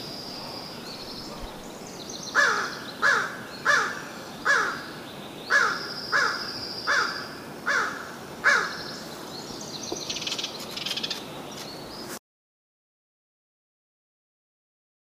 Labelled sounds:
American Crow (Corvus brachyrhynchos)
- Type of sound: call